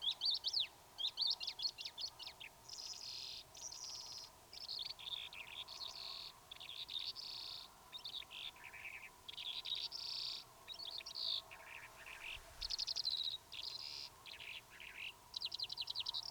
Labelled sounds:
Calandra Lark (Melanocorypha calandra)
- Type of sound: song